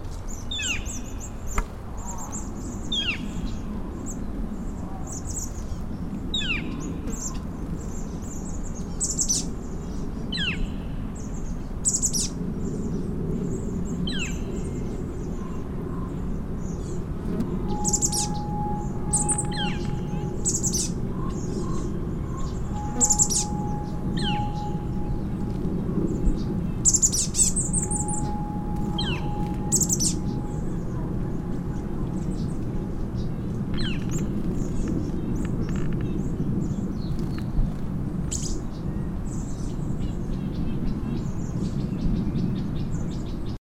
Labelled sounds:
Chestnut-backed Chickadee (Poecile rufescens)
- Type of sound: call